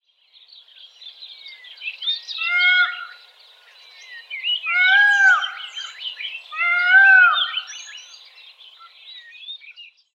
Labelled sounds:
Indian Peafowl (Pavo cristatus)
- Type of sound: call
- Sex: male
- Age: adult
- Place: City of Matlosana (near Klerksdorp), Southern DC, North West, South Africa
- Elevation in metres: 1400
- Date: 2021-11-20 04:30
- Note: Calling from farm yard